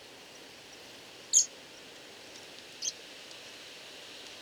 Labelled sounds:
Buff-bellied Pipit (Anthus rubescens)
- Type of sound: flight call
- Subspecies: rubescens
- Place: Arrondissement de Quimper (near Île-de-Sein), Finistère, Bretagne, France
- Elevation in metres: 10
- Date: 2023-10-04 09:30